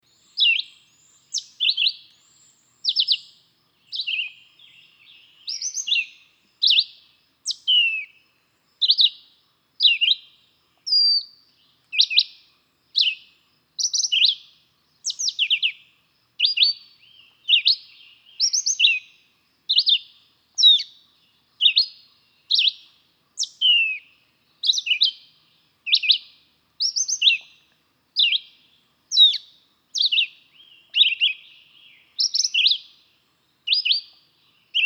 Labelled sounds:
Red-eyed Vireo (Vireo olivaceus)
- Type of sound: song
- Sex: male
- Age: adult
- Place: Lancy Brook Wetlands Brookline / Mason, Hillsborough County, New Hampshire, United States
- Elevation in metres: 110
- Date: 2020-07-03 09:00